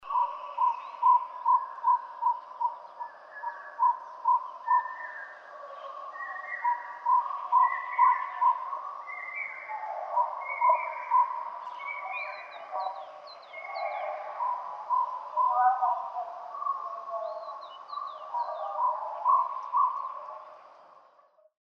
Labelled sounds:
Jungle Owlet (Glaucidium radiatum)
- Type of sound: song
- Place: Thekkady--Bamboo Grooves, Kumily Thekkady Road, Idukki County, Kerala, India
- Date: 2017-04-12 16:30